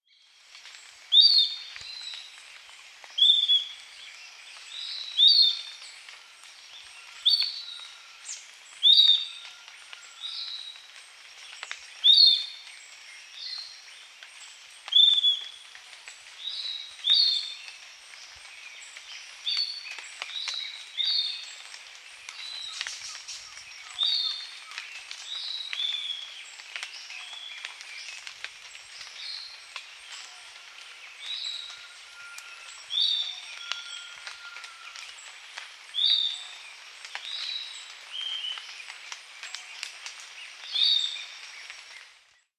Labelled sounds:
Piratic Flycatcher (Legatus leucophaius)
- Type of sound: song
- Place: Morro de Calzada, San Martín, Peru
- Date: 2008-01-01 06:15
- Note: ID certainty 100%. (Archiv. tape 524 side A track 70 seq. A)